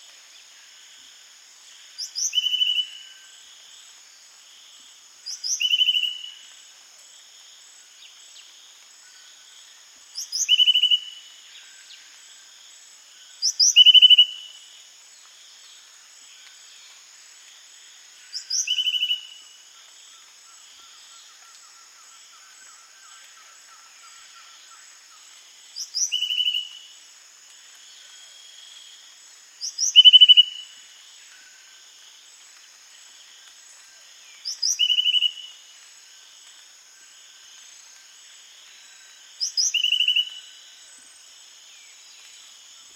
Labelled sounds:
White-breasted Wood Wren (Henicorhina leucosticta)
- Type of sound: song